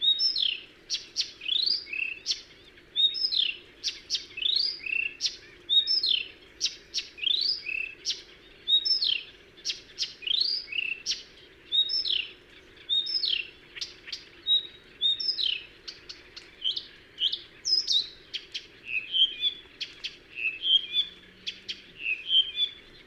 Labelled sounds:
Blyth's Reed Warbler (Acrocephalus dumetorum)
- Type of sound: song